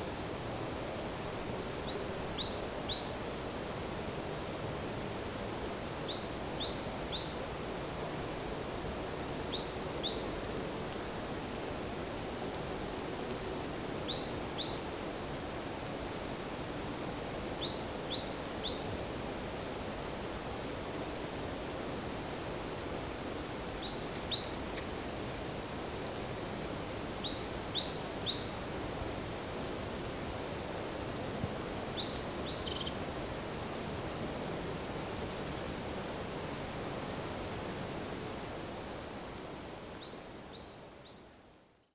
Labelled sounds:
Coal Tit (Periparus ater)